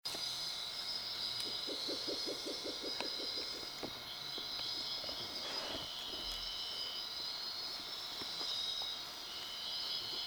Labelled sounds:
Spectacled Owl (Pulsatrix perspicillata)
- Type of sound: song
- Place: Rio Bravo Research Area, Orange Walk Dist., Belize
- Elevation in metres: 100
- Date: 1994-03-03
- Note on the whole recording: Song from one bird